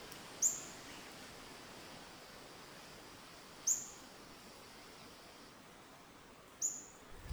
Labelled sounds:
Whiskered Myiobius (Myiobius barbatus)
- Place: Itanagra, Bahia, Brazil
- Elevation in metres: 60
- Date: 2021-01-16 15:00